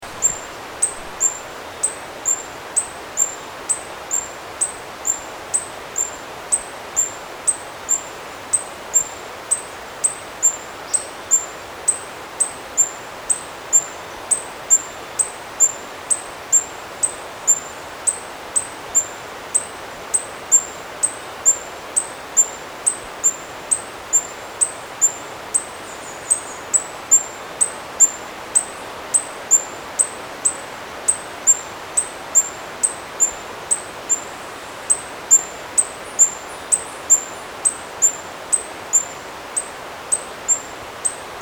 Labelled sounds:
Tawny-bellied Hermit (Phaethornis syrmatophorus)
- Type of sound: song
- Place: Reserva Natural río Ñambí, Vereda el Barro, Altaquer, Barbacoas, Nariño., Colombia
- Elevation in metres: 1400
- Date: 2017-07-31 14:30
- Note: 2-3 birds at a lek